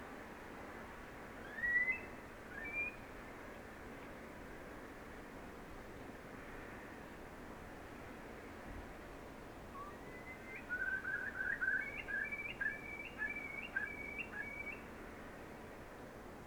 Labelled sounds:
Eurasian Curlew (Numenius arquata)
- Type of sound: nocturnal flight call
- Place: Minnertsga, Waadhoeke, Friesland, Netherlands
- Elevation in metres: 0
- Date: 2021-10-22 21:30